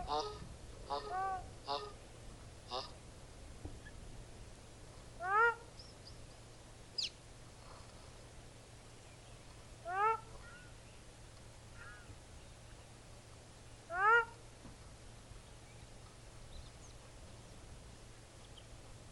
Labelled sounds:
South African Shelduck (Tadorna cana)
- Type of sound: call